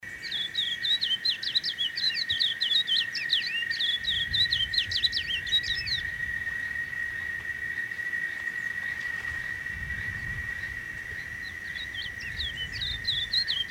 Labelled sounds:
Thick-billed Seed Finch (Sporophila funerea)
- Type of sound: song
- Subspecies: ochrogyne
- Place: Magdalena: San Lorenzo ridge, Sierra Nevada de Santa Marta, Colombia
- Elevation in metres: 1200
- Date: 2007-02-25 07:55
- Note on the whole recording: Edge of semi-humid forest. Krabbe (2008) cut 1. Tape reference: A 327-345, -369